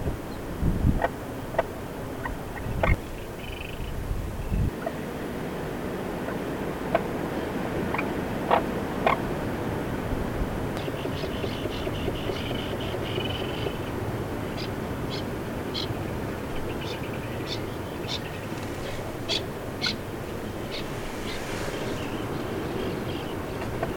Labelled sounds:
Least Auklet (Aethia pusilla)
- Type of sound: call